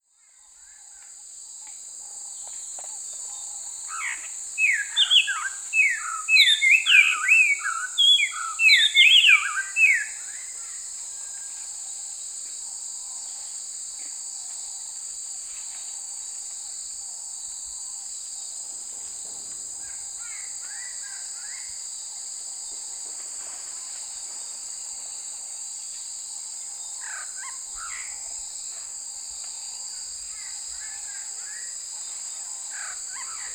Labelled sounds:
Rufous-tailed Palm Thrush (Cichladusa ruficauda)
- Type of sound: song
- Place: Kunene Region, Namibia
- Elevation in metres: 750
- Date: 2018-11-06 08:30